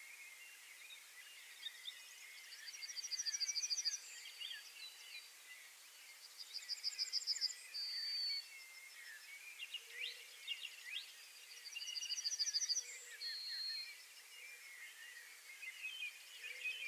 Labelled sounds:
Yellowhammer (Emberiza citrinella)
- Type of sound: song